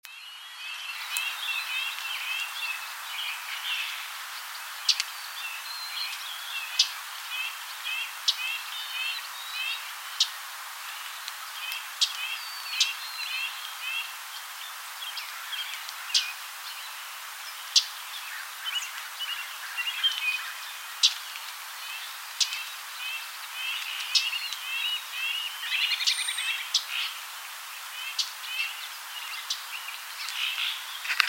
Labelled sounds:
Common Yellowthroat (Geothlypis trichas)
- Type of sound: call
- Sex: male
- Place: Tualatin River NWR, Washington County, Oregon, United States
- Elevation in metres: 40
- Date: 2019-04-14 13:37